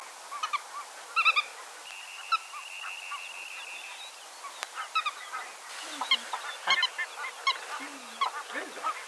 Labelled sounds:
Black-tailed Godwit (Limosa limosa)
- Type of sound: call
- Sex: female
- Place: Longyearbyen, Svalbard, Norway
- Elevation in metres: 20
- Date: 2018-05-30 06:00
- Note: Zoom H5 Micbooster Em172 Feeding bird in small pond